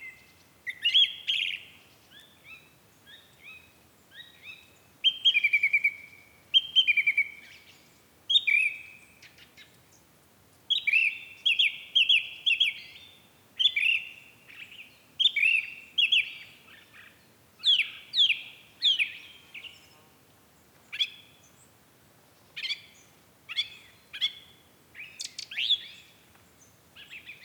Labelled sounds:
Song Thrush (Turdus philomelos)
- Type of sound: song